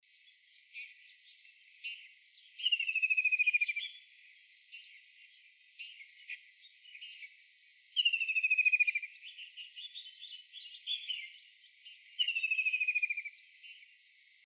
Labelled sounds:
White-throated Kingfisher (Halcyon smyrnensis)
- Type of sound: song
- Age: adult
- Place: Hemen, Huangqiang, Haifeng, Shan Wei Shi, Guangdong Province, China
- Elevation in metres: 20
- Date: 2010-03-13 07:49